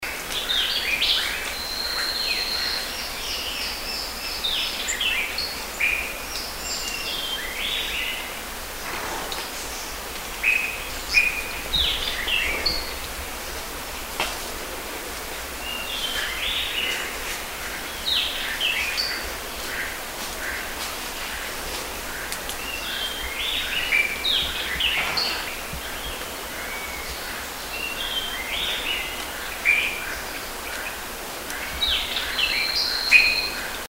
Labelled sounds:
White-eyed Vireo (Vireo griseus)
- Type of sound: song
- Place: Tikal National Park, entrance road, Peten, Guatemala
- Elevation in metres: 240
- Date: 2013-03-07 11:00
- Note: Bird singing in thick foliage next to the road